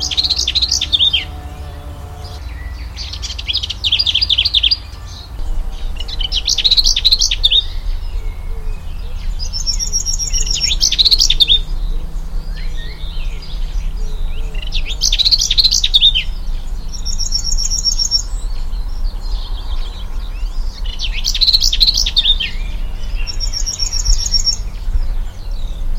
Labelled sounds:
Lesser Whitethroat (Curruca curruca)
- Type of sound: song